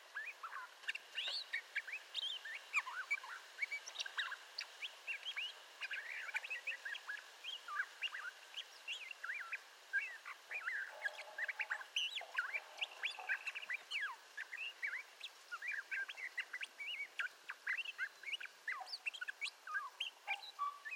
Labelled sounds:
Curve-billed Thrasher (Toxostoma curvirostre)
- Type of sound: whisper song